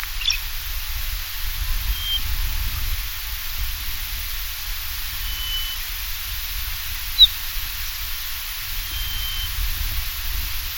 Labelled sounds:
Black-crowned Sparrow-Lark (Eremopterix nigriceps)
- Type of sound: call
- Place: Desert National Park, Thar Desert, near Jaisalmer, Rajasthan, India
- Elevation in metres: 170
- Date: 2016-01-14 07:00